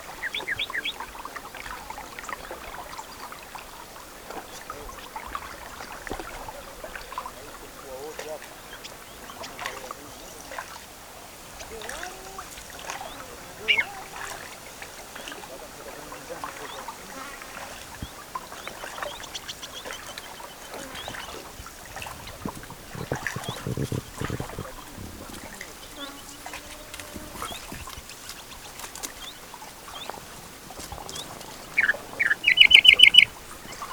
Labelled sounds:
Lesser Swamp Warbler (Acrocephalus gracilirostris)
- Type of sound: call
- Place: Kilombero river (sailing on the river), near Ifakara bridge, Ulanga, Morogoro Region, Tanzania
- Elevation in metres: 245
- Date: 2019-07-25 13:56